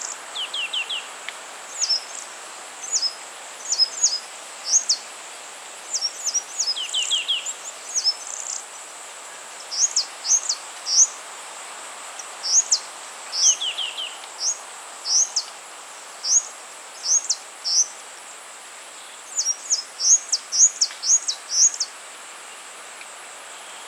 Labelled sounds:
Fire-capped Tit (Cephalopyrus flammiceps)